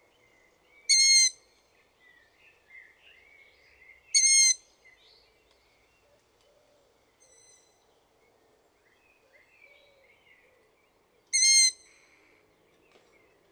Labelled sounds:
Long-eared Owl (Asio otus)